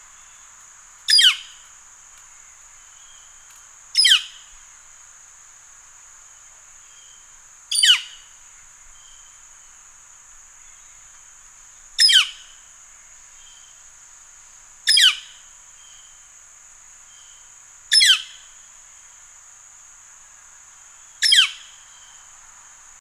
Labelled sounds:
Northern Flicker (Colaptes auratus)
- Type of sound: call